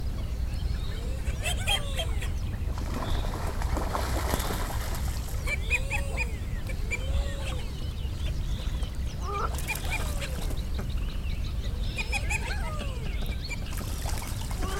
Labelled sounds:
Common Pochard (Aythya ferina)
- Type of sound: call
- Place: Jakubovské rybníky, Slovakia
- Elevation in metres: 146
- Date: 2012-05-12 7:06
- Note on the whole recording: Courtship calls by 10 males and 6 females